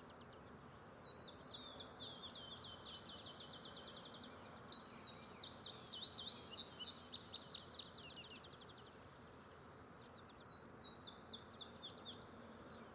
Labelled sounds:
Grasshopper Sparrow (Ammodramus savannarum)
- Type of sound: song